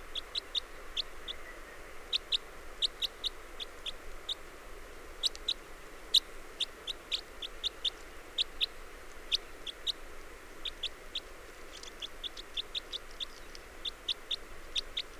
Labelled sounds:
Red Crossbill (Loxia curvirostra)